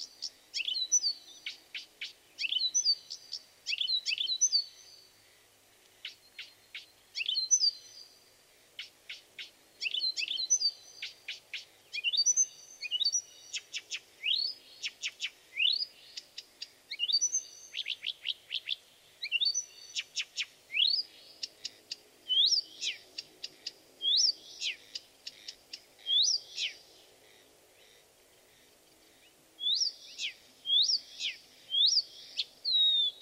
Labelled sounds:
Blyth's Reed Warbler (Acrocephalus dumetorum)
- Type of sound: song